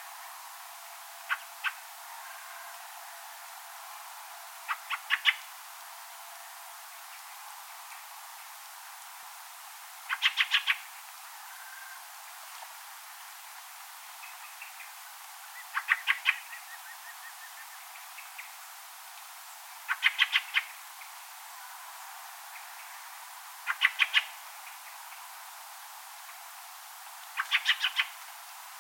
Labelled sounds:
Fieldfare (Turdus pilaris)
- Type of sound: call